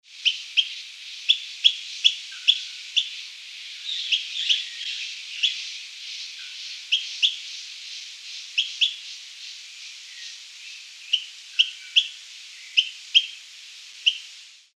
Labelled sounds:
Eared Pygmy Tyrant (Myiornis auricularis)
- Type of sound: song
- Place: Mbaracayu, Aguara nu, Canindeyu, Paraguay
- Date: 1999-12-09